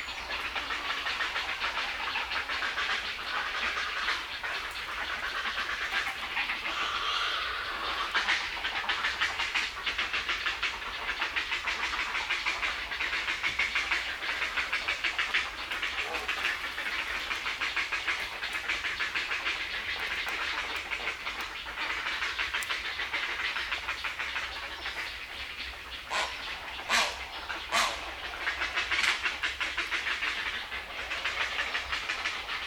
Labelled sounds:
Grey Heron (Ardea cinerea)